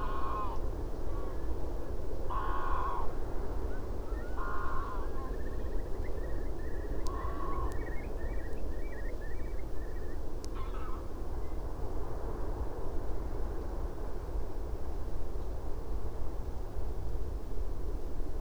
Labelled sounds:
Greylag Goose (Anser anser)
- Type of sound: call